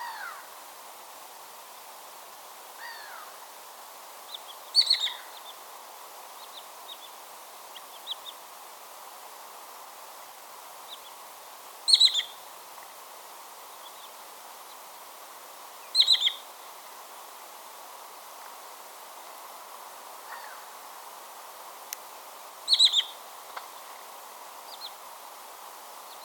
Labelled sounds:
Wood Sandpiper (Tringa glareola)